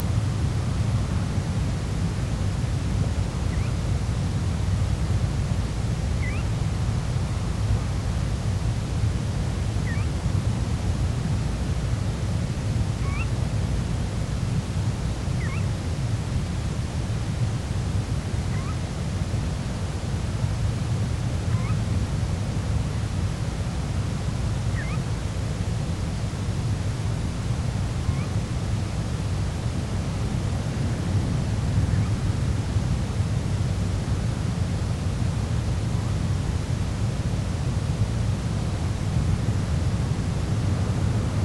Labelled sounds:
Red Knot (Calidris canutus)
- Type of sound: nocturnal flight call
- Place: Tory Island, County Donegal, County Donegal, Ireland
- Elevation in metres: 10
- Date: 2021-09-08 03:00